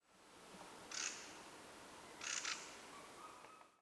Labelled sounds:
Mistle Thrush (Turdus viscivorus)
- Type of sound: call, flight call
- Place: Gmina Milicz, milicki, Dolnośląskie, Poland
- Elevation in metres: 100
- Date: 2020-10-24 12:22